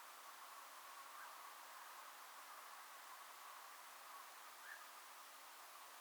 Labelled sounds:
Black-crowned Night Heron (Nycticorax nycticorax)
- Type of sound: nocturnal flight call
- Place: Hérouville-Saint-Clair, Calvados, Normandie, France
- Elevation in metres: 20
- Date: 2020-04-16 02:45